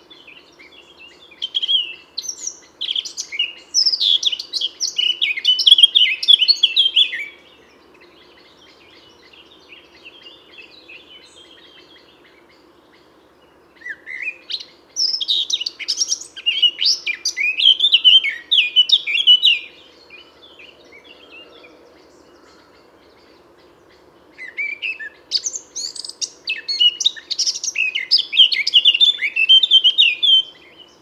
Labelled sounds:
Eurasian Blackcap (Sylvia atricapilla)
- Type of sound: song